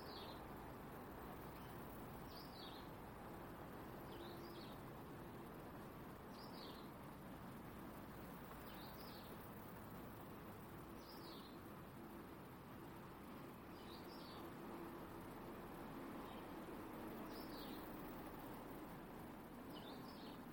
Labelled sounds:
Lesser Greenlet (Pachysylvia decurtata)